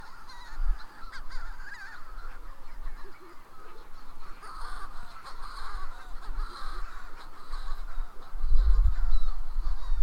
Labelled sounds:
Manx Shearwater (Puffinus puffinus)
- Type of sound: flight call, nocturnal flight call
- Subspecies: puffinus
- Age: adult
- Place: Isle of Rum, Scotland, United Kingdom
- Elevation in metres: 650
- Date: 2020-07-24 00:05
- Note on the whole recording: Calls of birds entering the colony. Probably calls from within nearby burrows especially 3 minutes 25 seconds in. Wing noise of a bird close to the recorder at 4 minutes 32 seconds